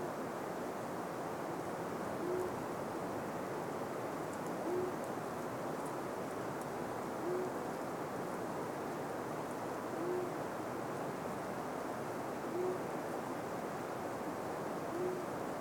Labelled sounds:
Long-eared Owl (Asio otus)
- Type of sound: song